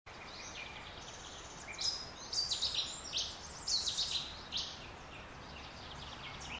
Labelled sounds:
Cetti's Warbler (Cettia cetti)
- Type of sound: song
- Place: parque natural sierra norte, sevilla, andalucía, Spain
- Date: 2015-04-17